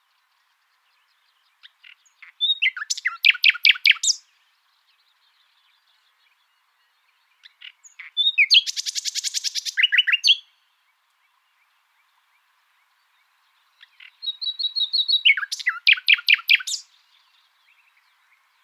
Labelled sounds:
Common Nightingale (Luscinia megarhynchos)
- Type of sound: song